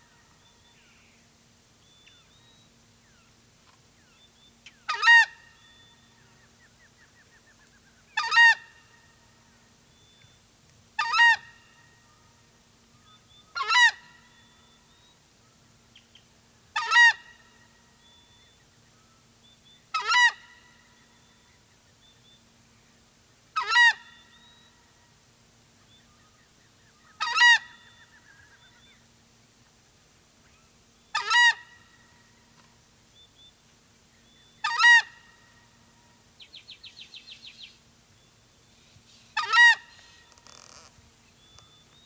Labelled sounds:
Southern Screamer (Chauna torquata)
- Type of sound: call